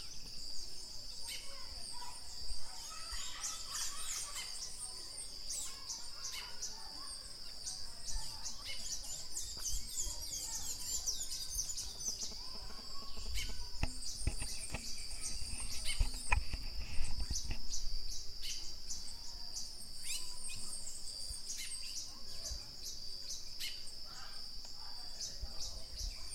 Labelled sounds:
Palm Tanager (Thraupis palmarum)
- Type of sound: call